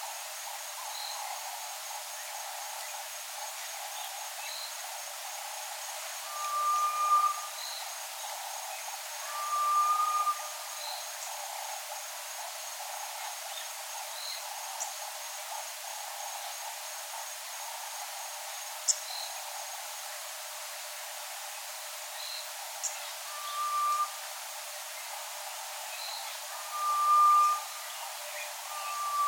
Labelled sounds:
Grey-headed Bushshrike (Malaconotus blanchoti)
- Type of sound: call